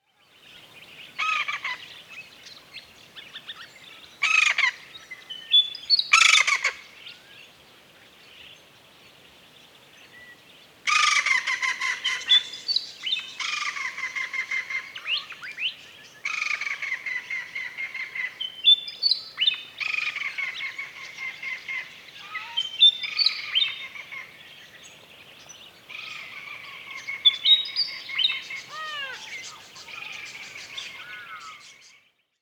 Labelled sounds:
Brown Falcon (Falco berigora)
- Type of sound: call
- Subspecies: berigora
- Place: Mutawintji National Park, New South Wales, Australia
- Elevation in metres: 220
- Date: 2016-09-07 07:30